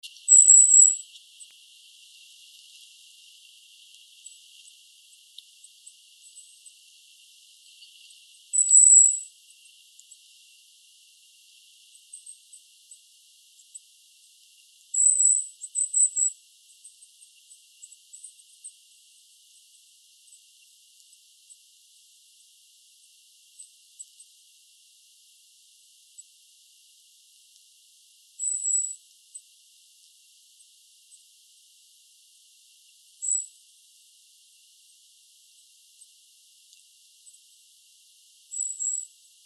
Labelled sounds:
Goldcrest (Regulus regulus)
- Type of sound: call
- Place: East of AWO-Wohnheim, Haunstetten Ost - & here Augsburger Stadtwald, Germany
- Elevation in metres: 500
- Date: 2018-01-11 08:30